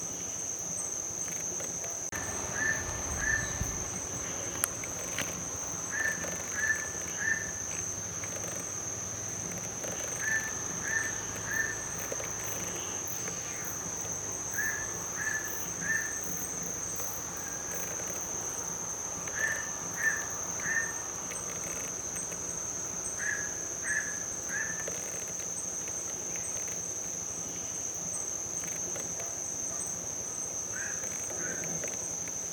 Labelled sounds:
Andaman Crake (Rallina canningi)
- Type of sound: song
- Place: Laxmipur_North_Andaman_Island_India, India
- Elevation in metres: 19
- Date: 2022-03-18 17:17
- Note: Same as XC723001. Two birds calling